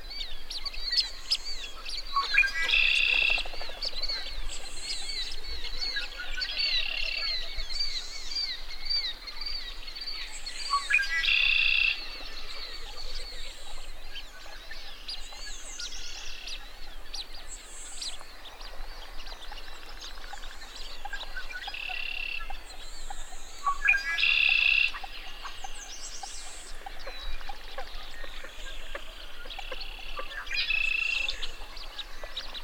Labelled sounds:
Red-winged Blackbird (Agelaius phoeniceus)